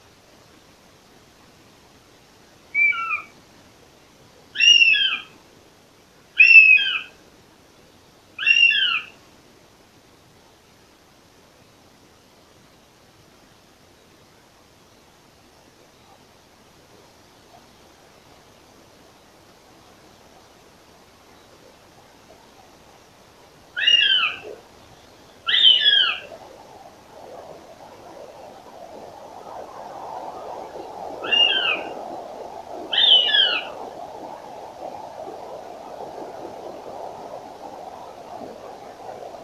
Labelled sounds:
Northern Goshawk (Accipiter gentilis)
- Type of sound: begging call